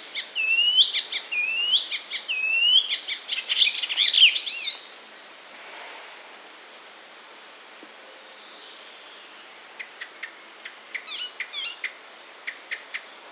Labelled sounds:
Icterine Warbler (Hippolais icterina)
- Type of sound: song